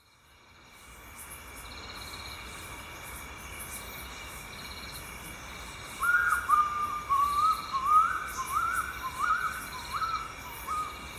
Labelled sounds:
Oriental Bay Owl (Phodilus badius)
- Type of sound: song
- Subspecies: saturatus
- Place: Kaeng Krachan National Park, Ban Krang, KM 15-18, Phetchaburi, Thailand
- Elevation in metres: 320
- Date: 2017-12-13 00:00